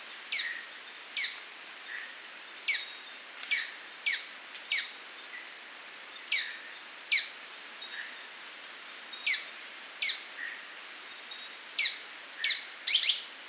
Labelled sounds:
White-flanked Antwren (Myrmotherula axillaris)
- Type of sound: call
- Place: Rio Guaporé, Reserva Extrativista de Curralinho, Costa Marques, Rondônia, Brazil
- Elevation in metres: 145
- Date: 2001-11-29 7:15